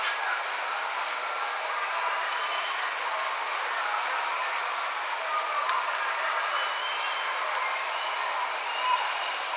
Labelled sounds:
Antillean Mango (Anthracothorax dominicus)
- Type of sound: call
- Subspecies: dominicus
- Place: Los Limones, Dominican Republic
- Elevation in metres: 280
- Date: 2014-09-30 08:30
- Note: Code: DOMINIC_1902